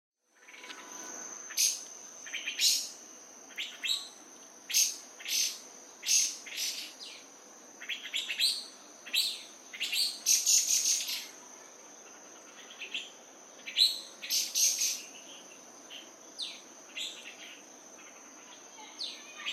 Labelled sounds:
White-browed Laughingthrush (Pterorhinus sannio)
- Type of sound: call
- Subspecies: oblectans
- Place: Cheng Du Shi, Si Chuan Sheng, China
- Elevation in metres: 500
- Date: 2019-08-19 13:00